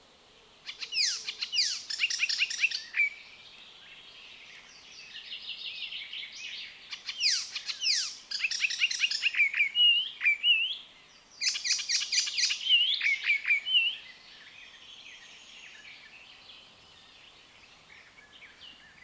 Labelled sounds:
Icterine Warbler (Hippolais icterina)
- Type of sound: song